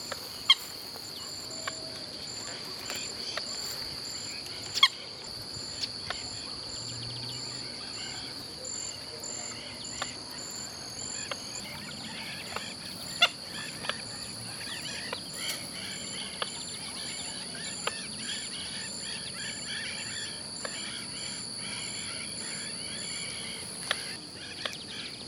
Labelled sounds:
Common Gallinule (Gallinula galeata)
- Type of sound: alarm call, call
- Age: adult
- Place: Piscicultura - Goiânia, Goiânia, Goiás, Brazil
- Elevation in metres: 700
- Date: 2023-01-25 16:48
- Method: in the hand